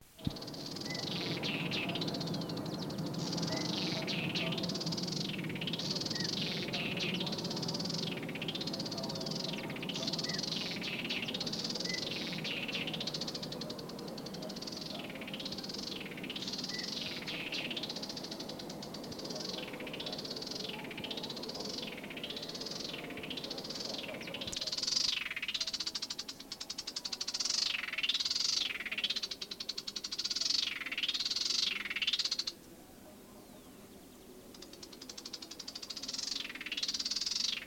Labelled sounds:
Apolinar's Wren (Cistothorus apolinari)
- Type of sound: duet
- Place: Cundinamarca, Bogotá D.C., Parque La Florida, Colombia
- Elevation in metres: 2600
- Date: 1994-01-22